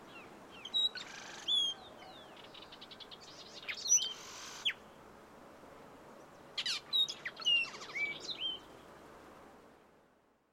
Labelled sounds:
Austral Blackbird (Curaeus curaeus)
- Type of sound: song
- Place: Ancud, Chiloe, Los Lagos, Chile
- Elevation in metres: 30
- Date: 2019-10-21 08:00